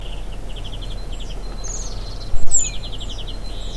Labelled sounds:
Bohemian Waxwing (Bombycilla garrulus)
- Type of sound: call
- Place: Straumsbukta, Norway
- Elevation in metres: 15
- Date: 2009-03-21